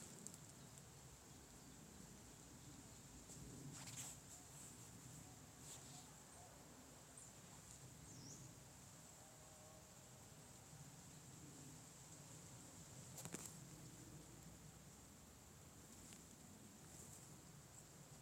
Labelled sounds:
Yellow-browed Warbler (Phylloscopus inornatus)
- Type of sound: call
- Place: Kęty Stadion Hejnał (near Kęty), Oświęcim County, Lesser Poland Voivodeship, Poland
- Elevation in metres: 280
- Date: 2022-10-16 11:16
- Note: swamp forest, bird seen. Natural vocalisations